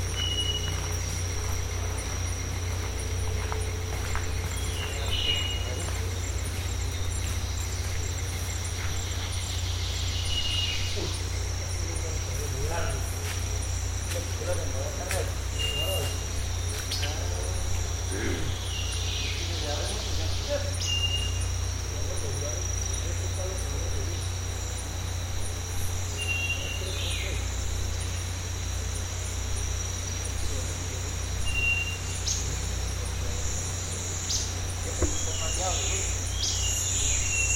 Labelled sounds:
Southern Nightingale-Wren (Microcerculus marginatus)
- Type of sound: song